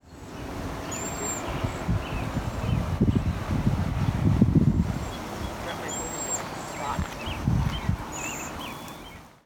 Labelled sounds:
Cedar Waxwing (Bombycilla cedrorum)
- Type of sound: song
- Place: Loudy-Simpson Park, Moffat Cty, Colorado, United States
- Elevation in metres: 1900
- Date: 2021-06-18 17:18